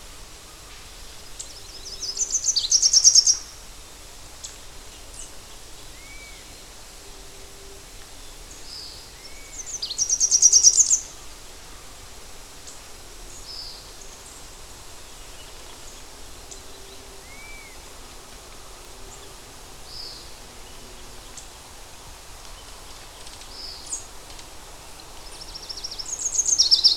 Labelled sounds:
Pink-headed Warbler (Cardellina versicolor)
- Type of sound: song